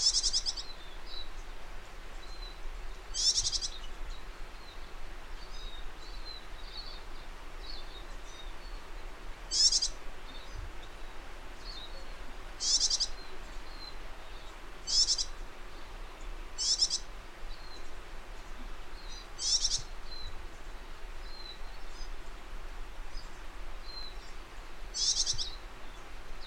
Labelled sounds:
Silvereye (Zosterops lateralis)
- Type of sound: call